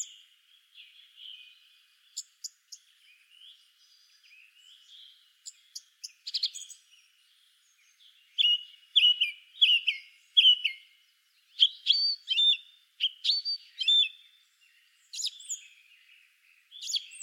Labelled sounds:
Song Thrush (Turdus philomelos)
- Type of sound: song